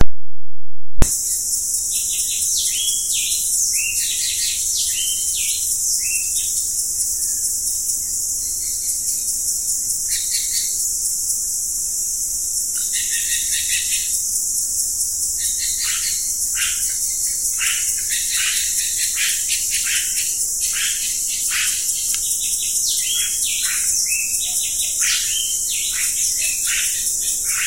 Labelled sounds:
Grey-headed Tanager (Eucometis penicillata)
- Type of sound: song
- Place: Refugio Biológico Binacional Mbaracayu, Paraguay
- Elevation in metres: 280
- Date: 2020-01-17 06:20